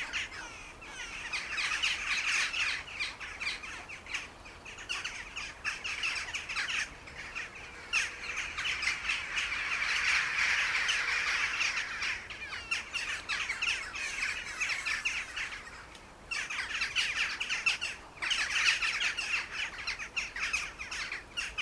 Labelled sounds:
Western Jackdaw (Coloeus monedula)
- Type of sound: call